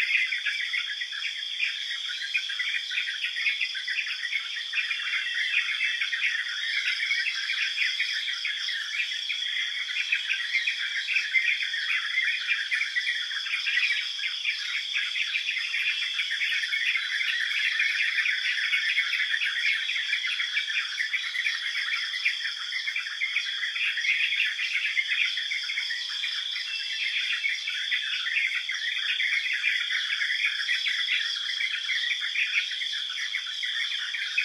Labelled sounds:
Yellow-vented Bulbul (Pycnonotus goiavier)